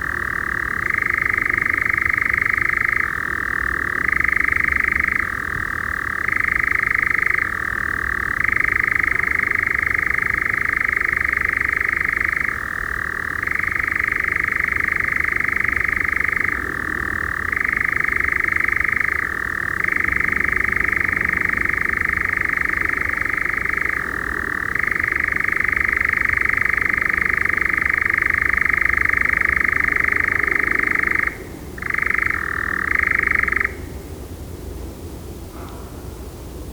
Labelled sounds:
European Nightjar (Caprimulgus europaeus)
- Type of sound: song